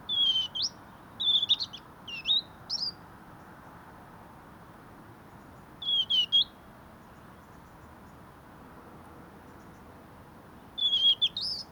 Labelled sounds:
European Robin (Erithacus rubecula)